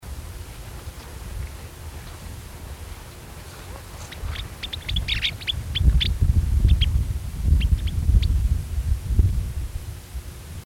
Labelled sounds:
Puna Plover (Charadrius alticola)
- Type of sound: call
- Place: Jujuy: Laguna de Pozuelo, Argentina
- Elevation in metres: 3680
- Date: 2009-03-21 11:45
- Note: Tape ref. B 287